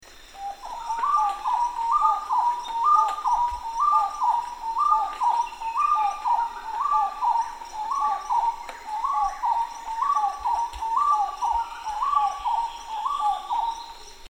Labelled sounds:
Starred Wood Quail (Odontophorus stellatus)
- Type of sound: song
- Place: Porto Velho, State of Rondônia, Brazil
- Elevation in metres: 150
- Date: 2015-03-11 05:30